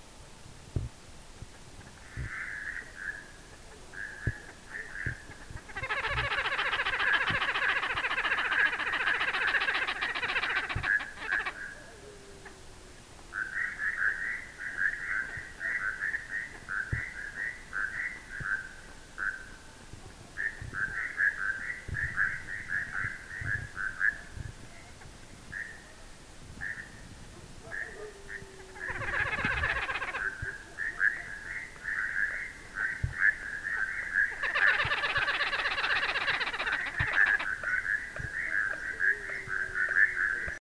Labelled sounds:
Pied-billed Grebe (Podilymbus podiceps)